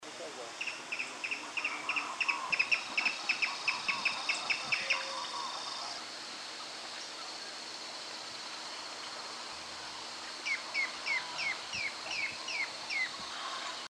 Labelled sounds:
Pearly-vented Tody-Tyrant (Hemitriccus margaritaceiventer)
- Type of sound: call
- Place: Rio Pixaim, Poconé, Mato Grosso, Brazil
- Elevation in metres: 110
- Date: 2007-07-10 7:46
- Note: DCB 581-5a